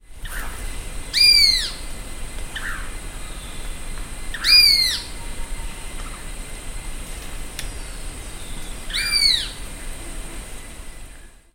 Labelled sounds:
Black-and-yellow Broadbill (Eurylaimus ochromalus)
- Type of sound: call
- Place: Krung Ching, Nopphitam District, Nakhon Si Thammarat, Thailand
- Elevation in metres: 170
- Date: 2014-05-10 10:00